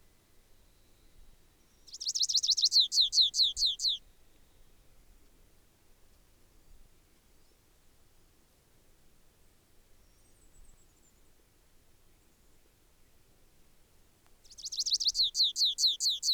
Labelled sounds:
Stripe-tailed Yellow Finch (Sicalis citrina)
- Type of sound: song
- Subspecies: citrina
- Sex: male
- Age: adult
- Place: Iguaí, Bahia, Brazil
- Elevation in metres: 1000
- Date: 2023-01-29 16:51